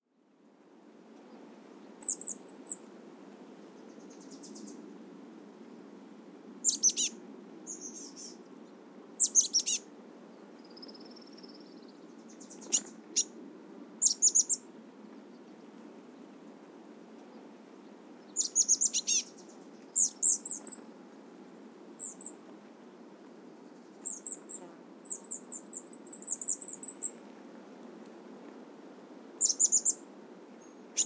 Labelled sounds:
Chestnut-backed Chickadee (Poecile rufescens)
- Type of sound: call, song
- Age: adult
- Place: Los Osos, Montana de Oro State Park, Coon Creek Trail, California, United States
- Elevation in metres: 50
- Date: 2020-05-21 11:24
- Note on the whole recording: "Seet" series calls ( 0:01.8 , 0:24.9 ), "chick-a-dee" calls (0:06.5 , 0:18.1 ), and "gurgle" song ( 1:02.0 , 1:09.2 , 1:16.5 , 1:20.5 ) . ___Birds singing in coast oak trees above trail. (Sennheiser ME62 omni mic, 24 inch Roché parabola, Marantz PMD 661)